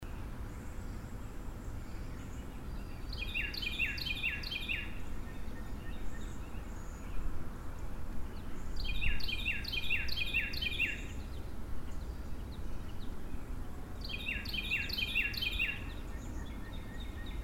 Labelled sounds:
Carolina Wren (Thryothorus ludovicianus)
- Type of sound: song
- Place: Slaterville Rd @ Honness (near Ithaca), Tompkins County, New York, United States
- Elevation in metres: 240
- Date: 2020-04-02 08:30